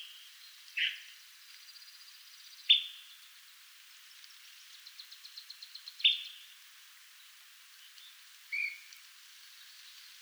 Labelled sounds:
Alder Flycatcher (Empidonax alnorum)
- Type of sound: call